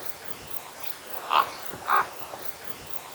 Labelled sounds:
Northern Raven (Corvus corax)
- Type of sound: call, flight call
- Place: Valleraugue, Gard, Occitanie, France
- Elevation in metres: 1400
- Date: 2017-07-14 10:00